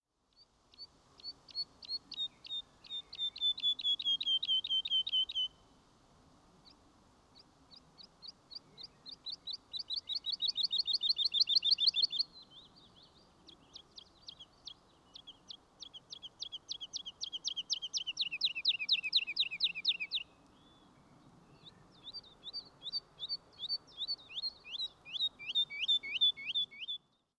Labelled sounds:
Woodlark (Lullula arborea)
- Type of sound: song
- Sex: male
- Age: adult
- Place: Thursley Common NNR, United Kingdom
- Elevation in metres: 60
- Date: 2022-05-28 13:00